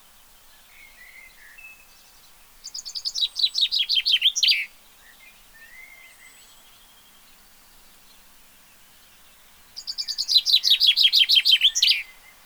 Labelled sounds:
Common Chaffinch (Fringilla coelebs)
- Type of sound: song